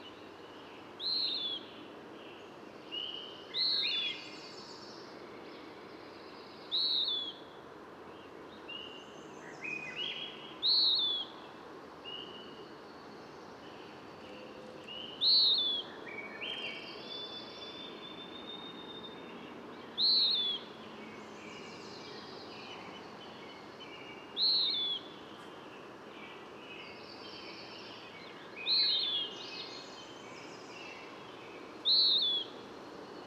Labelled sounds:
Western Wood Pewee (Contopus sordidulus)
- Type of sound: song
- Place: LC Gunn Park, Canada
- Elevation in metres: 600
- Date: 2022-06-30 08:00